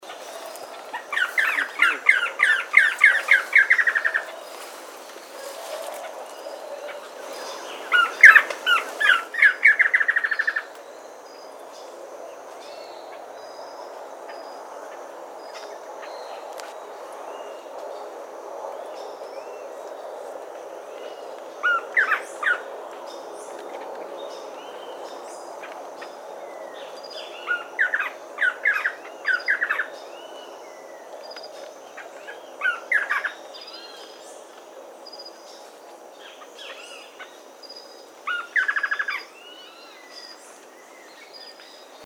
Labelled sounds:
Blackish Antbird (Cercomacroides nigrescens)
- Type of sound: duet, song
- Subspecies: nigrescens
- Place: Peperpot plantation, Suriname
- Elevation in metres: 3
- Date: 2011-03-05 08:24
- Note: Response to playback from pair in dense second-growth swamp forest with heavy vine load. Unseen while singing (presumably male first, then female)